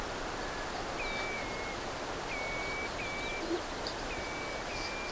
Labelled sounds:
Common Redshank (Tringa totanus)
- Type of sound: call
- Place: Santa Maria (near Tavira), Tavira, Faro, Portugal
- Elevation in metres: 0
- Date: 2019-03-23 18:34
- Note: Gravador / Recorder - Zoom H1n - BOYA BY-MM1 Gravação feita em zona de salinas. / Recording made in salinas zone